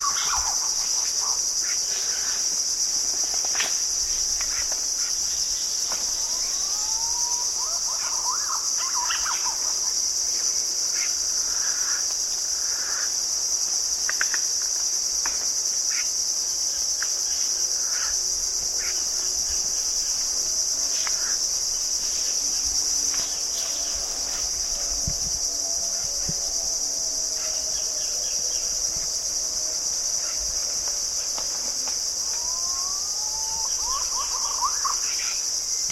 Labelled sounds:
Pink-necked Green Pigeon (Treron vernans)
- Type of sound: song
- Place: Mantanani Resort, Pulau Mantanani Besar, Sabah, Borneo, Malaysia
- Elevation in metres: 20
- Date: 2013-08-27 11:00